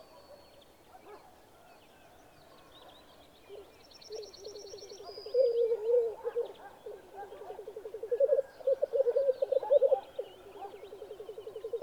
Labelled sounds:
Black Grouse (Lyrurus tetrix)
- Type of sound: song